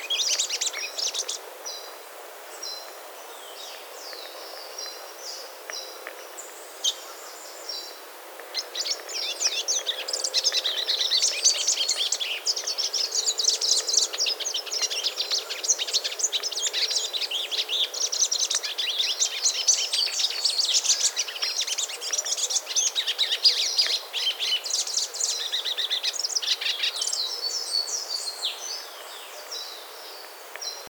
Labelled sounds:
Grey Seedeater (Sporophila intermedia)
- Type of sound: song